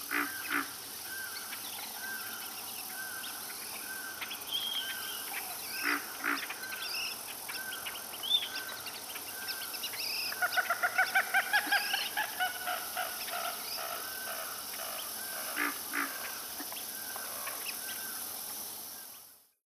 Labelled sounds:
Common Gallinule (Gallinula galeata)